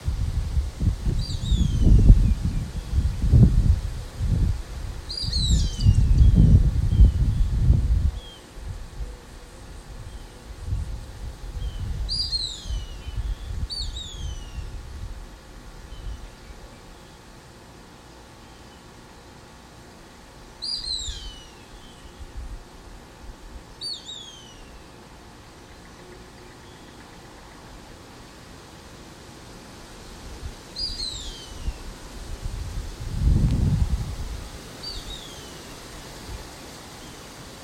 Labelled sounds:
Mississippi Kite (Ictinia mississippiensis)
- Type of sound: flight call
- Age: adult, juvenile
- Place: O'Brien, Haskell County, Texas, United States
- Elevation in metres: 480
- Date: 2020-07-26 10:30
- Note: Amplified and changed to Mp3 Adult birds were protecting a juvenile that was sitting in a tree